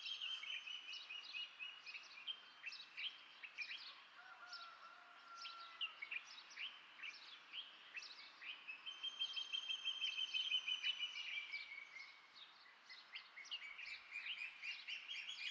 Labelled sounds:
Senegal Thick-knee (Burhinus senegalensis)
- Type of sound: song